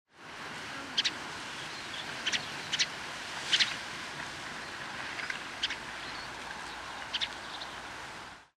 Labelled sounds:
Blanford's Snowfinch (Pyrgilauda blanfordi)
- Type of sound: call
- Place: Desert habitat around Chaka salt lake, Qinghai, China
- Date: 2019-07-09 15:30